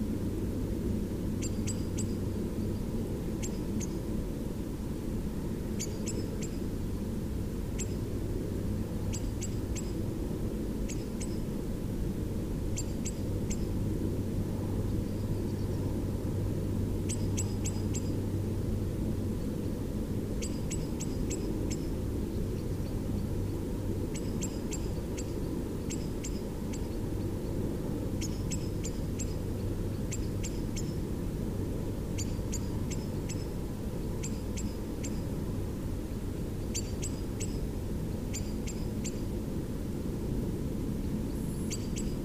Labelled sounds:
Common Blackbird (Turdus merula)
- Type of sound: alarm call